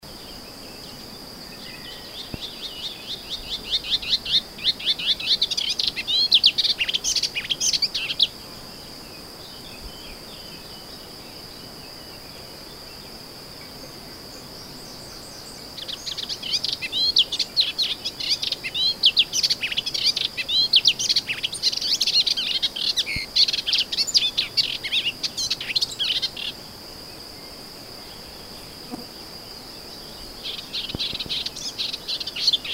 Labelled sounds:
Melodious Warbler (Hippolais polyglotta)
- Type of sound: song
- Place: Domaine du Rey, Lignairolles, France
- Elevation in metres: 300
- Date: 2011-05-09
- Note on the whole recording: Singing from a row of trees between two fields